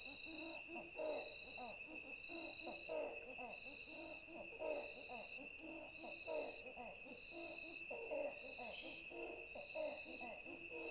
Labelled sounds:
Nkulengu Rail (Himantornis haematopus)
- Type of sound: song